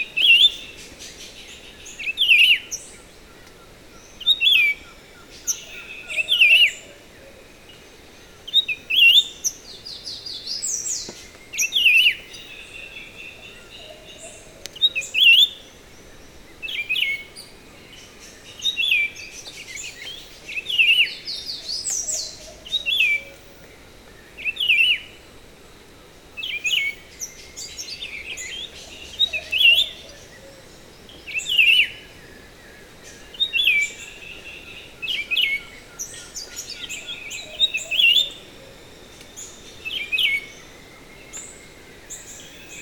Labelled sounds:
Buff-throated Saltator (Saltator maximus)